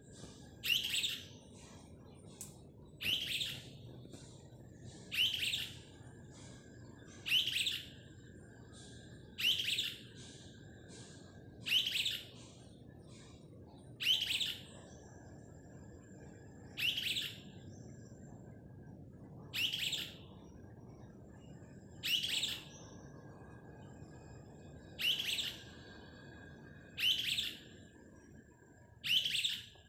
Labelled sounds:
Streaked Flycatcher (Myiodynastes maculatus)
- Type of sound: song